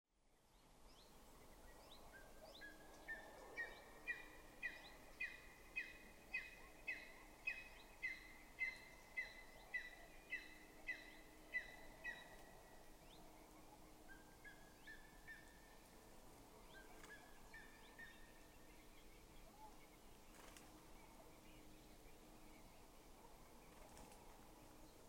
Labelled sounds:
Greater Spotted Eagle (Clanga clanga)
- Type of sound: call
- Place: Akcja Siemianowka Bird Ringing Station (near Siemianowka), Podlaskie Voivodeship, Poland
- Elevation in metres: 150
- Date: 2020-10-06 17:30